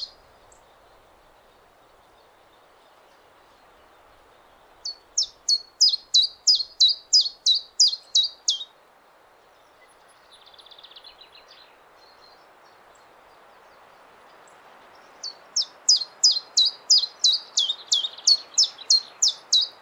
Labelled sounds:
Common Chiffchaff (Phylloscopus collybita)
- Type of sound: song